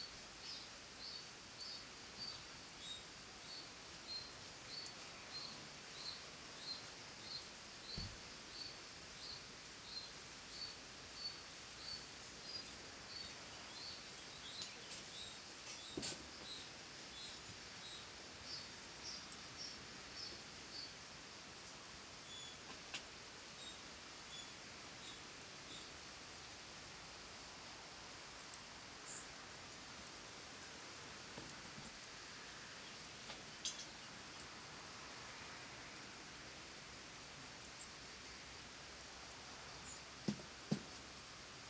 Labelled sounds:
Mediterranean Flycatcher (Muscicapa tyrrhenica)
- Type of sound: call